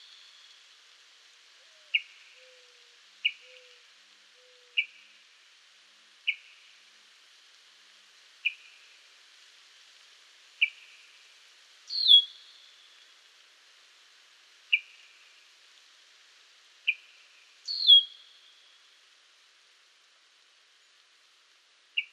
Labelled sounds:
Red-winged Blackbird (Agelaius phoeniceus)
- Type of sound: call